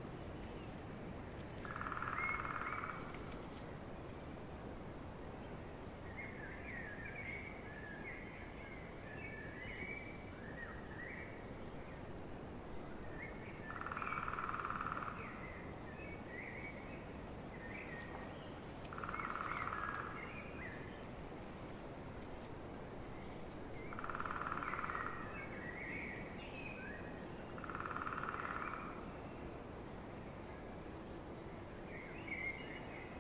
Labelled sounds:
Lesser Spotted Woodpecker (Dryobates minor)
- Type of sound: call